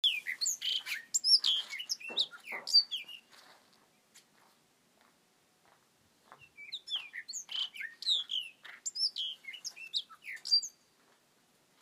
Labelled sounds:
Cape Rock Thrush (Monticola rupestris)
- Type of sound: call, song
- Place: Malolotja Nature Reserve, Hhohho Region, Swaziland
- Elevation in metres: 1500
- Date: 2015-06-22 16:51